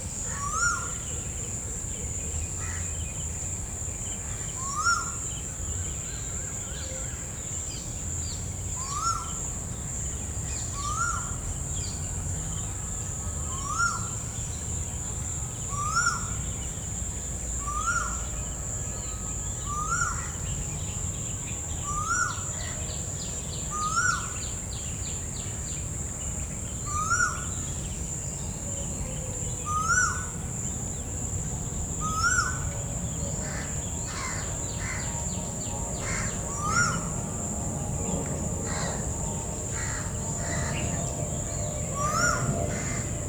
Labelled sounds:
Asian Koel (Eudynamys scolopaceus)
- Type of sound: call
- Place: IIT Madras, Chennai, Tamil Nadu, India
- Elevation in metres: 10
- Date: 2018-09-02 17:30